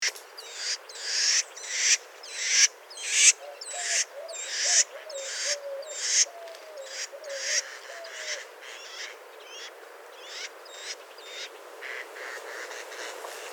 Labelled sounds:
Cactus Wren (Campylorhynchus brunneicapillus)
- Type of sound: call
- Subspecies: couesi
- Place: United States Chisos Basin, Big Bend National Park, Brewster Co., Texas, United States
- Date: 2009-05-17 13:30